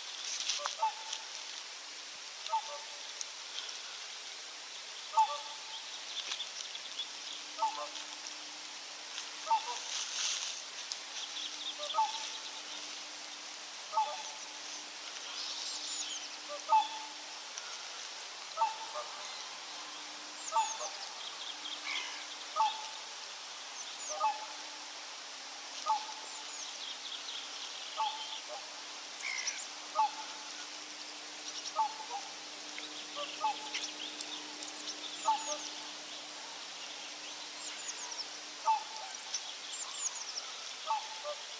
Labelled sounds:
Whooper Swan (Cygnus cygnus)